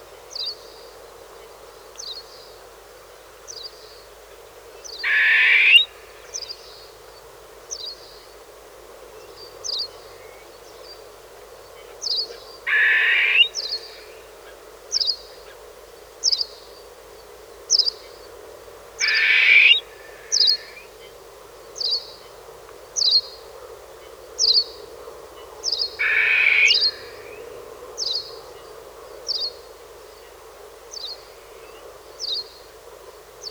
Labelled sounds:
Barbary Partridge (Alectoris barbara)
- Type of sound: song